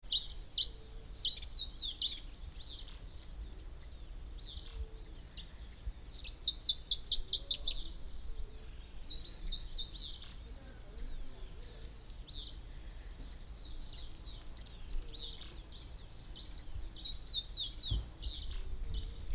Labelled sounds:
Black-fronted Brushfinch (Atlapetes nigrifrons)
- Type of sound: call, song
- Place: Manaure, Cesar. Serranía Perija, Colombia
- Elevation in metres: 1700
- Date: 2014-07-31 05:30
- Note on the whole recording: Dawn call. Calling in brush c 5m up